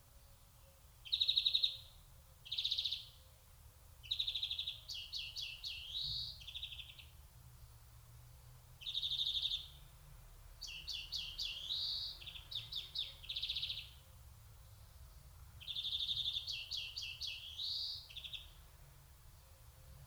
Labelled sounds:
European Greenfinch (Chloris chloris)
- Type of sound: song